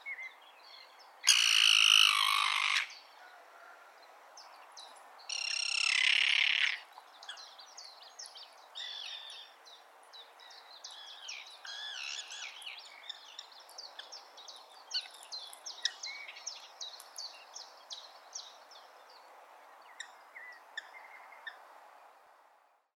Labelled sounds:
Common Tern (Sterna hirundo)
- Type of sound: call